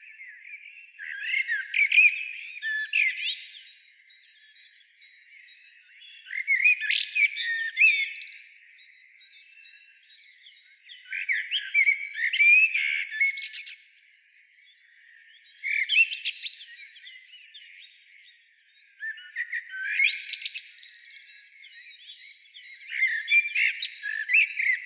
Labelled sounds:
Common Blackbird (Turdus merula)
- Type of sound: song